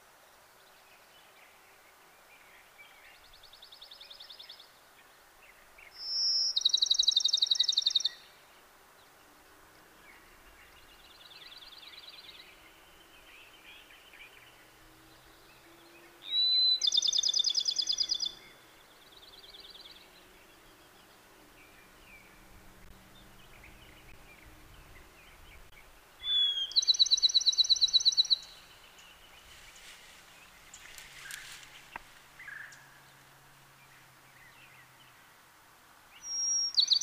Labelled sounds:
Bachman's Sparrow (Peucaea aestivalis)
- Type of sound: song